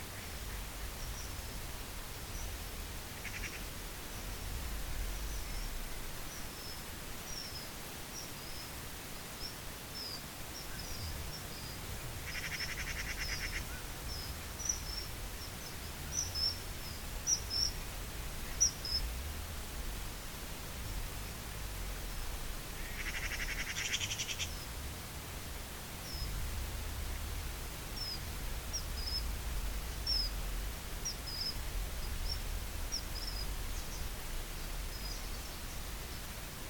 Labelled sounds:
Common Kingfisher (Alcedo atthis)
- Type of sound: flight call
- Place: Encanyissada, Montsià (near Amposta), Tarragona, Catalunya, Spain
- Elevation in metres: 0
- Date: 2021-09-21 06:41